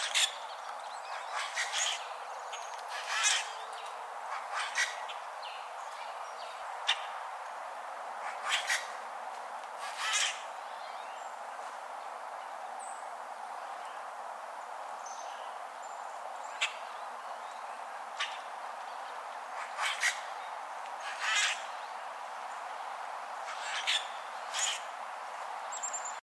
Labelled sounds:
Common Grackle (Quiscalus quiscula)
- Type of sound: song